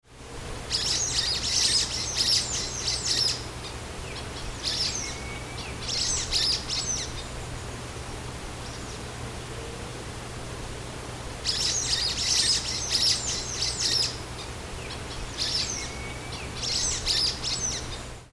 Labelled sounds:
Sulphur-bellied Flycatcher (Myiodynastes luteiventris)
- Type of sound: call
- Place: Lamanai Outpost Lodge, Belize
- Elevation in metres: 20
- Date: 2011-04-02